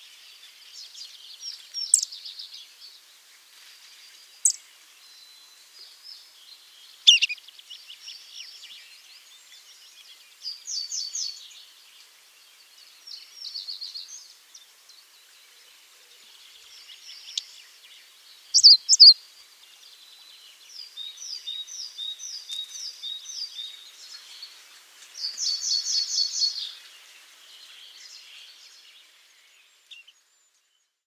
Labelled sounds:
European Pied Flycatcher (Ficedula hypoleuca)
- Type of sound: call